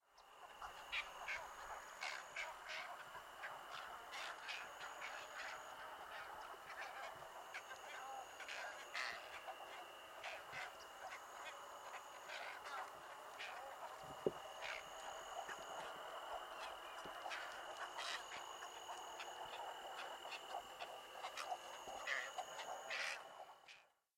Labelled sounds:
Western Cattle Egret (Bubulcus ibis)
- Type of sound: call
- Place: Al Maha / Saih as Siderah road, Abu Dhabi, United Arab Emirates
- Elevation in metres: 50
- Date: 2017-12-07 18:00
- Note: Flock of 115 calling at roost from wire fence by roadside pools. High pass filter applied